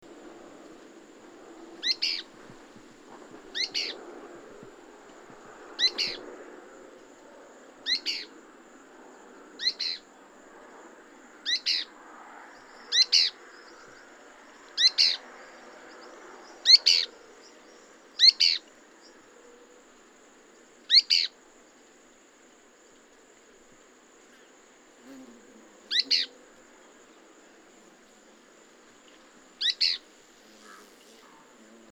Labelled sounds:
Pale-breasted Spinetail (Synallaxis albescens)
- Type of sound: song
- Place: Munoz, Apure, Venezuela
- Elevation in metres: 80
- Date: 2009-02-23 15:00